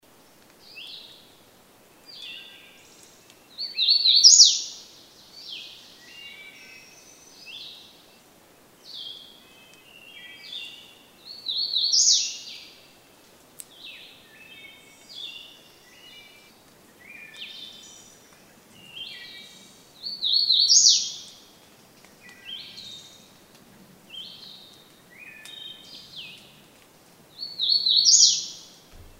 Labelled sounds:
Hooded Warbler (Setophaga citrina)
- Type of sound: song
- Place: Schoolhouse Gap Trail, Great Smoky Mountains National Park, Tennessee, United States
- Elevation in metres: 500
- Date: 2010-05-12